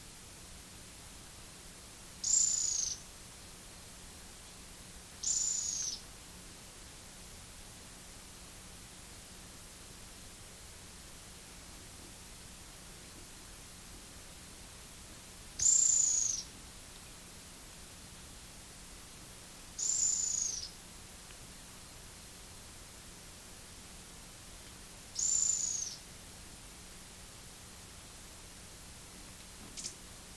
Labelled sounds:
Spotted Barbtail (Premnoplex brunnescens)
- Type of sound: call, flight call
- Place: Colombia Parque Regional Barbas-Bremen, Filandia, Quindio. Sector Barbas, Colombia
- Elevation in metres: 1800
- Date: 2009-06-17 10:50